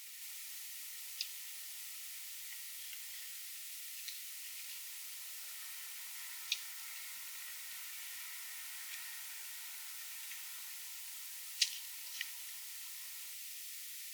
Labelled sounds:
Dusky Warbler (Phylloscopus fuscatus)